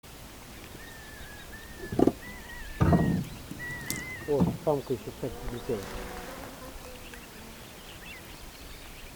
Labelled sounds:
Long-legged Buzzard (Buteo rufinus)
- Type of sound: flight call
- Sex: female, male
- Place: Priyutnoye, Priyutnenskiy rayon, Respublika Kalmykiya, Russian Federation
- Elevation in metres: 20
- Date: 2017-04-16 08:00